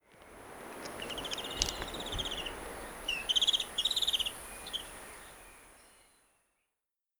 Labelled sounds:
Turquoise Cotinga (Cotinga ridgwayi)
- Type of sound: call, flight call
- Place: Savegre, Provincia de Puntarenas, Costa Rica
- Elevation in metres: 90
- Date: 2020-04-19 08:30
- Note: A male bird perched on high branch, then flew to a lower branch. I was waiting for this opportunity for a long time! Bird flew above me and away to a much more distant tree while calling. The recording was amplified and filtered some of the environmental noise